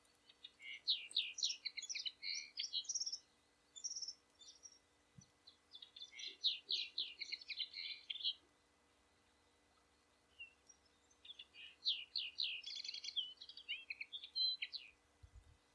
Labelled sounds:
Common Linnet (Linaria cannabina)
- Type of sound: song
- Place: Rio Sorraia - Couço, Coruche, Santarém, Portugal
- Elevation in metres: 30
- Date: 2020-02-20 11:00